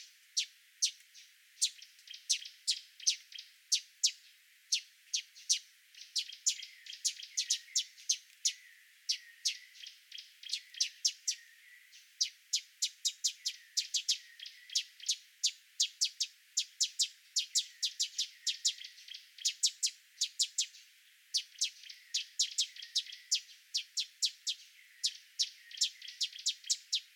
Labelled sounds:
Northern Double-collared Sunbird (Cinnyris reichenowi)
- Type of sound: call